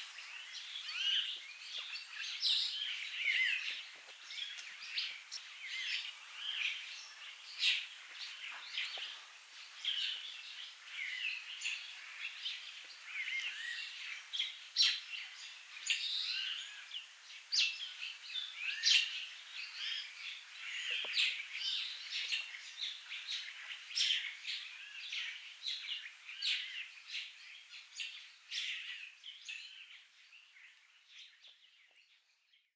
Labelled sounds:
Bronze-tailed Starling (Lamprotornis chalcurus)